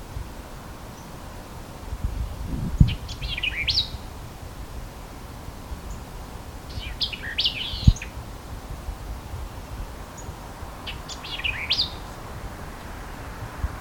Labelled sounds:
White-eyed Vireo (Vireo griseus)
- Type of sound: song